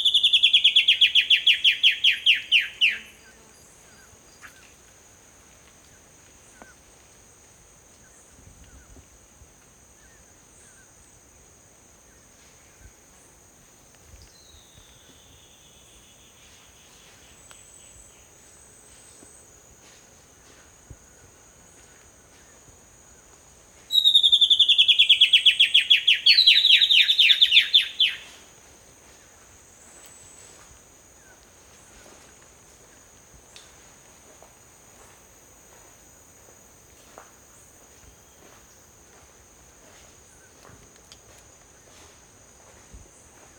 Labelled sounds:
White-bellied Antbird (Myrmeciza longipes)
- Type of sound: song
- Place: La Chunga Trail, Panama
- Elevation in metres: 30
- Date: 2022-02-25 17:26